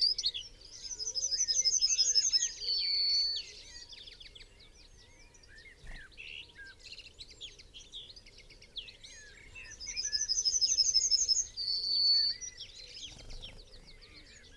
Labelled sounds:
Yellowhammer (Emberiza citrinella)
- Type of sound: song